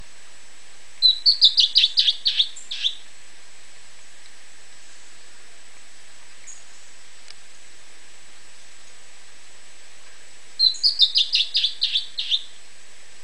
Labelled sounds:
Bertoni's Antbird (Drymophila rubricollis)
- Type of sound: song
- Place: Salete, Santa Catarina, Brazil
- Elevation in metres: 550
- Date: 2011-06-11 11:27